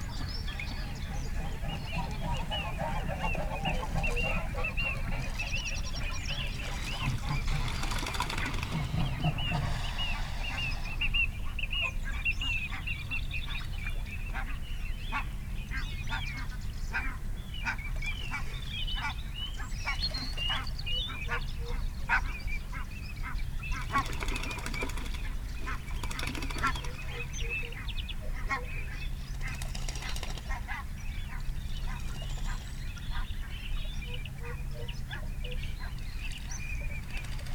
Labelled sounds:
Song Thrush (Turdus philomelos)
- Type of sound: song